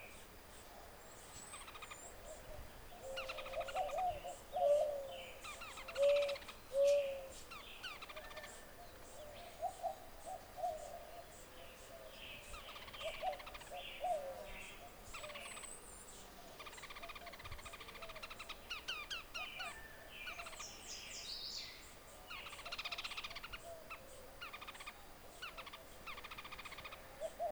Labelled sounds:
Rufous-crowned Sparrow (Aimophila ruficeps)
- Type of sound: call